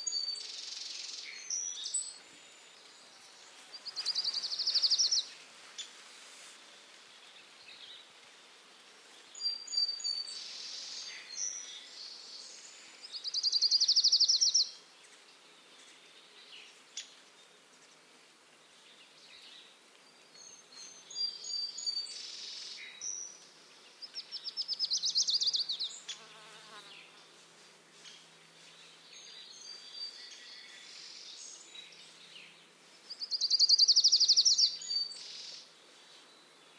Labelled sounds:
Lucy's Warbler (Leiothlypis luciae)